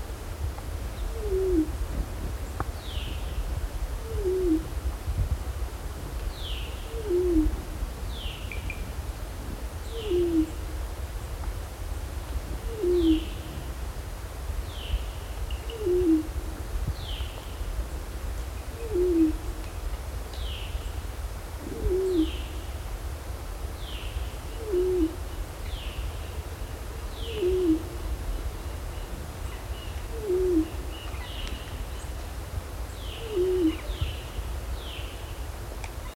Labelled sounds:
White-throated Quail-Dove (Zentrygon frenata)
- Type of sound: song